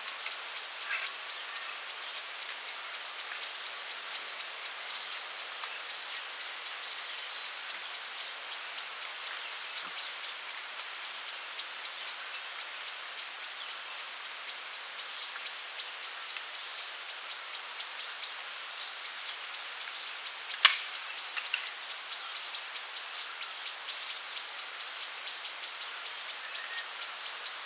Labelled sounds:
Mrs. Gould's Sunbird (Aethopyga gouldiae)
- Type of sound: call
- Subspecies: dabryii
- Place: Doi Lang West Slope, Doi Pha Hom Pok National Park, Fang, Chiang Mai, Thailand
- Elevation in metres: 1700
- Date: 2020-12-19 07:15
- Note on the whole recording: White flowers of needlewood(?) trees in full bloom across hillside. Dozens of Gould's Sunbirds. This one starts stridently and eventually calms down a bit. No other sunbird species were seen during four days on the mountain